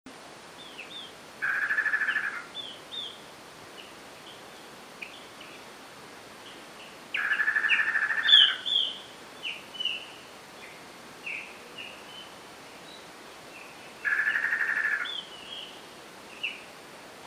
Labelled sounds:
Planalto Slaty Antshrike (Thamnophilus pelzelni)
- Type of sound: song
- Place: Santa Rita do Novo Destino, Goiás, Chácara Jayrson, Brazil
- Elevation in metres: 500
- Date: 2017-09-08 14:42